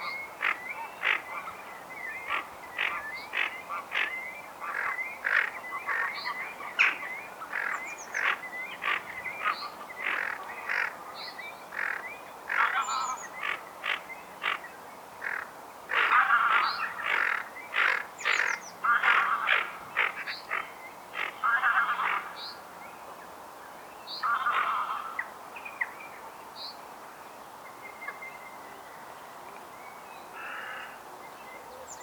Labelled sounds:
Tufted Duck (Aythya fuligula)
- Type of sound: call